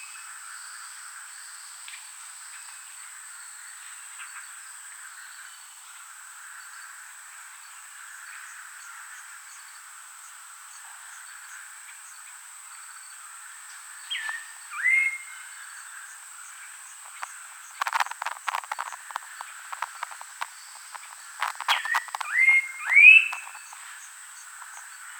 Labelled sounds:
Tanzanian Illadopsis (Illadopsis distans)